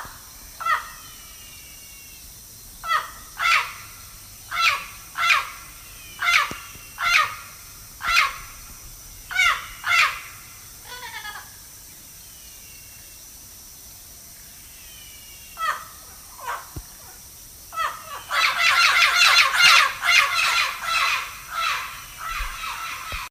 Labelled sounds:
Turquoise-fronted Amazon (Amazona aestiva)